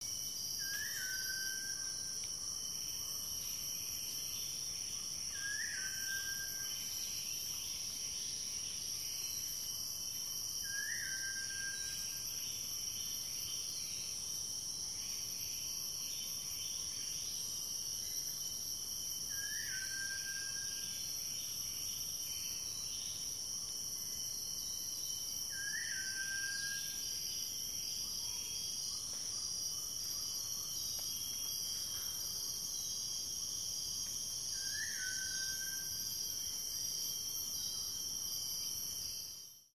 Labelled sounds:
Large Wren-Babbler (Turdinus macrodactylus)
- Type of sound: song
- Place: Bukit Rengit, Pahang, Malaysia
- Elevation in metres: 50
- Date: 2008-10-27 08:06